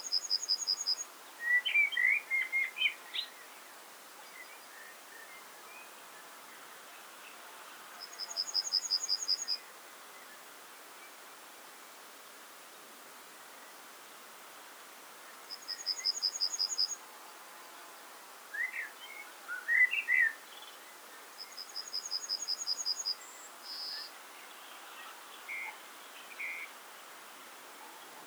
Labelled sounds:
Common Blackbird (Turdus merula)
- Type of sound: song